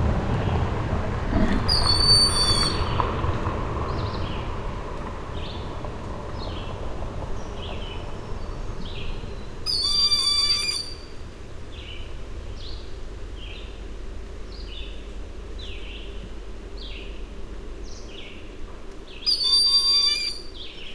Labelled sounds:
Broad-winged Hawk (Buteo platypterus)